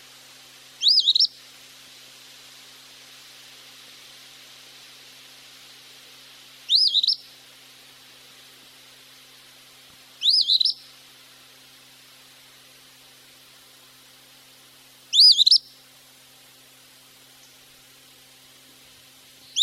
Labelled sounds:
Alder Flycatcher (Empidonax alnorum)
- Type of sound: song
- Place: Fort St. John, Peace River, British Columbia, Canada
- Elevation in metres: 650
- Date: 1988-05-29 09:00